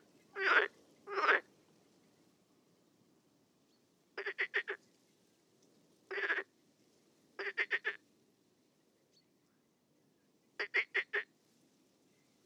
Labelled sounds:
Balkan frog (Pelophylax kurtmuelleri)
- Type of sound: advertisement call
- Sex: male
- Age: adult
- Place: Daviaud - Lim023 - Fauquerie, France
- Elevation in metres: 0
- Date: 2023-04-20 10:18